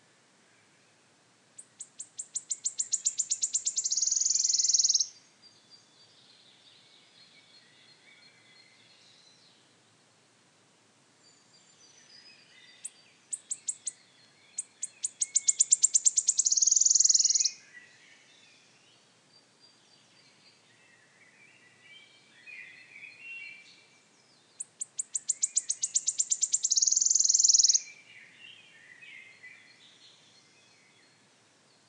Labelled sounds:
Wood Warbler (Phylloscopus sibilatrix)
- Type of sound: song